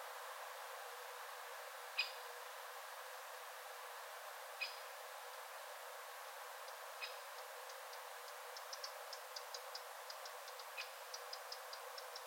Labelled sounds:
Great Spotted Woodpecker (Dendrocopos major)
- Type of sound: alarm call